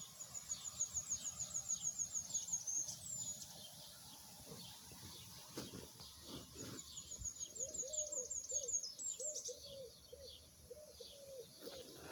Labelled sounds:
Goldcrest (Regulus regulus)
- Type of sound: song